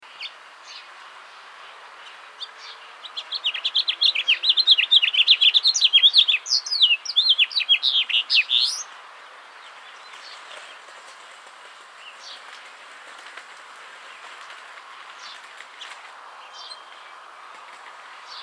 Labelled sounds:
House Finch (Haemorhous mexicanus)
- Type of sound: song
- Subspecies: frontalis
- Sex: male
- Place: Indian Wash, Grand Junction, Mesa County, Colorado, United States
- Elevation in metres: 1400
- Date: 2015-04-22 14:54